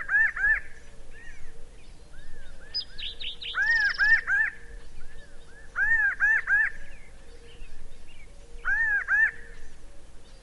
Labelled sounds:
Pinyon Jay (Gymnorhinus cyanocephalus)
- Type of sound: song